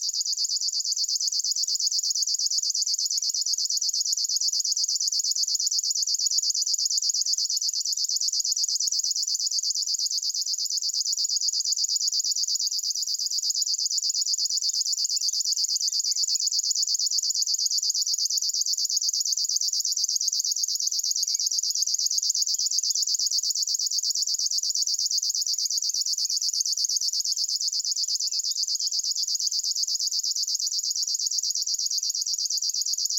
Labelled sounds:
River Warbler (Locustella fluviatilis)
- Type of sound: song